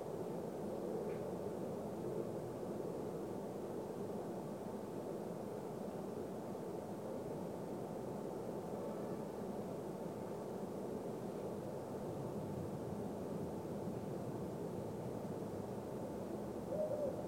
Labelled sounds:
Himalayan Owl (Strix nivicolum)
- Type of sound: song